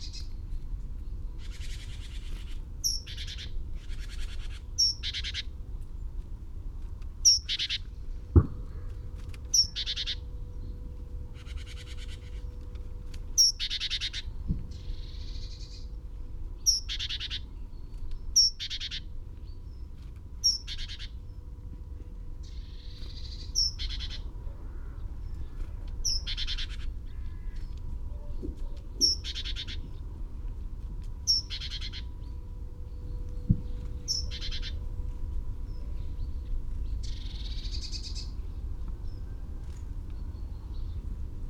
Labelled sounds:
Great Tit (Parus major)
- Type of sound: call